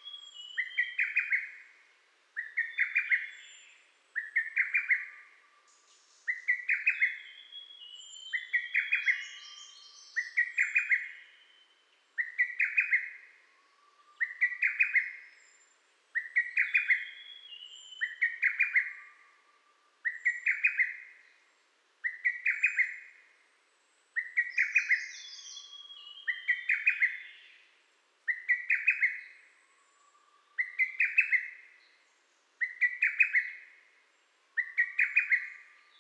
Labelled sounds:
Lesser Cuckoo (Cuculus poliocephalus)
- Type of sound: song